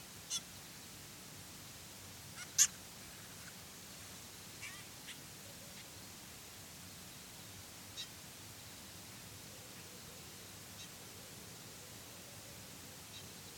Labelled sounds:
Trumpeter Finch (Bucanetes githagineus)
- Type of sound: flight call, nocturnal flight call
- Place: Province de Boulemane, Fès-Meknès, Morocco
- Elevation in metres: 950
- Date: 2020-05-19 03:00